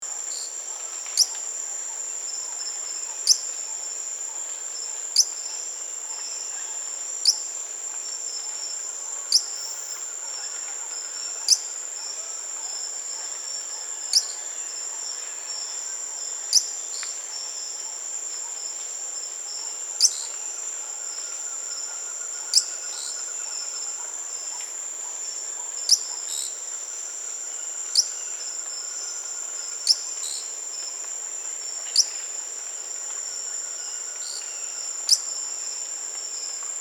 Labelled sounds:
Black-capped Pygmy Tyrant (Myiornis atricapillus)
- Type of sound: song
- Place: Humedal del Yalare, Esmeraldas, Ecuador
- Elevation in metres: 30
- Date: 2008-01-18 08:00
- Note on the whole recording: another song type from a second individual audible in the background